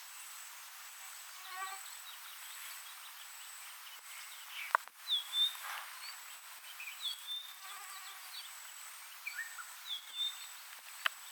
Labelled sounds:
Salvadori's Seedeater (Crithagra xantholaema)
- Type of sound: call
- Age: adult
- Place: Bale, Oromia, Ethiopia
- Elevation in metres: 1200
- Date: 2019-11-02 14:00
- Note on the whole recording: Calls from single Seedeater in rocky ravine